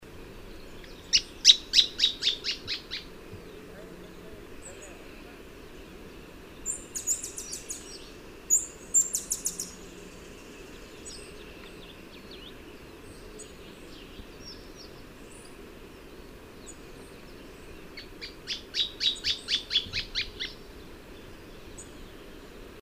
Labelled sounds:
'Mantaro Thornbird' (Phacellodomus tax)
- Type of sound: song
- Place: Acobamba 11°46'S - 74°47'W, Huancayo, Peru
- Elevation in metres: 2318
- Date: 2007-05-25
- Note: background unknown